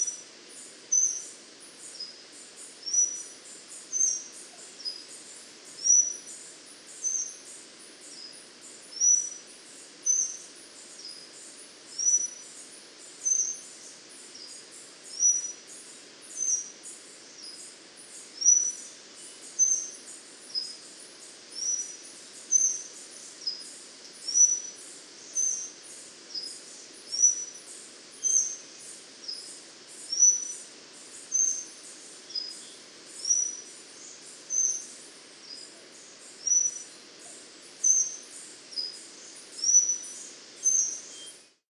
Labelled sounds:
Yellowish Flycatcher (Empidonax flavescens)
- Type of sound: song